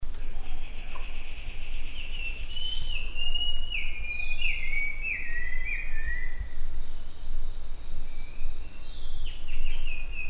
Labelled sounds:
Moustached Babbler (Malacopteron magnirostre)
- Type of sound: song
- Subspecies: magnirostre
- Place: Ulu Mudah, Kedah (nr Earth Lodge), Malaysia
- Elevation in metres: 120
- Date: 2011-11-14 11:00